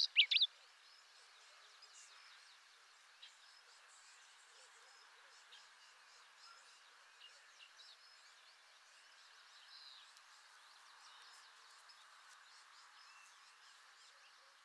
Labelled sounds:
Blue Grosbeak (Passerina caerulea)
- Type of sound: song